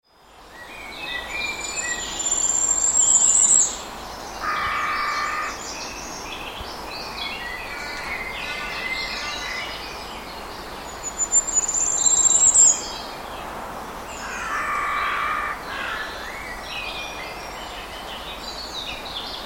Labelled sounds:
Common Firecrest (Regulus ignicapilla)
- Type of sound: song
- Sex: male
- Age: adult
- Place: San Vicenzo de Marantes, Busto, Santiago de Compostela, A Coruña, Galicia, Spain
- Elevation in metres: 300
- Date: 2021-04-24 10:30